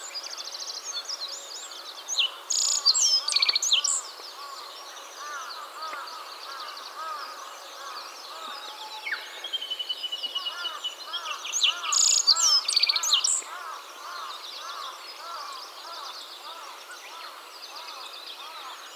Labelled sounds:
Black-faced Bunting (Emberiza spodocephala)
- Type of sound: song